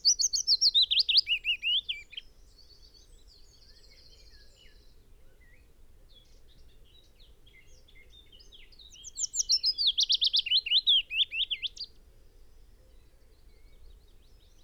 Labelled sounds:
Willow Warbler (Phylloscopus trochilus)
- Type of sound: song